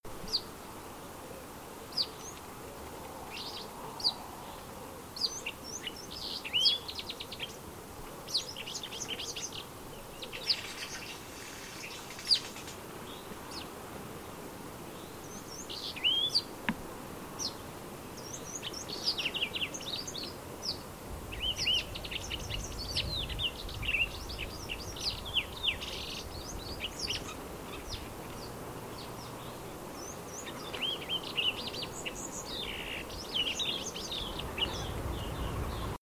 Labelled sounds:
Brimstone Canary (Crithagra sulphurata)
- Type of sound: song
- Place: Somerset East, Western District, Eastern Cape, South Africa
- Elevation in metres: 550
- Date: 2014-10-15 10:00
- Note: No modification. Leafy suburban garden